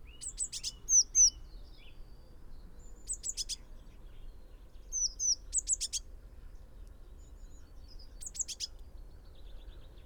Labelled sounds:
Eurasian Blue Tit (Cyanistes caeruleus)
- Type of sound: song